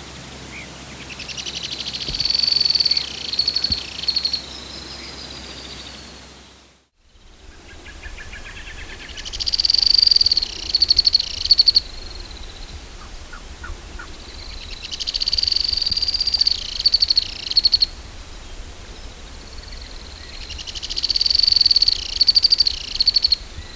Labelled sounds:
Rusty-vented Canastero (Asthenes dorbignyi)
- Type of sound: dawnsong